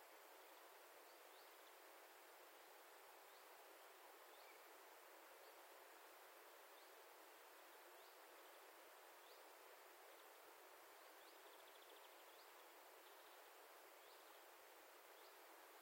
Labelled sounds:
Common Chiffchaff (Phylloscopus collybita)
- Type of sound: call